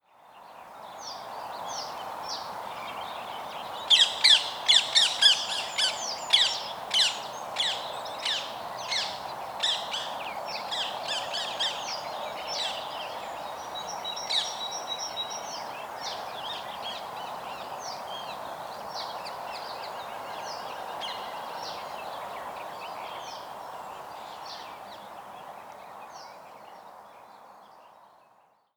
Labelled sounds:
Rose-ringed Parakeet (Psittacula krameri)
- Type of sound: flight call
- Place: Coombe Country park, Coventry, Warwickshire, England, United Kingdom
- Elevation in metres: 80
- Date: 2021-05-18 14:11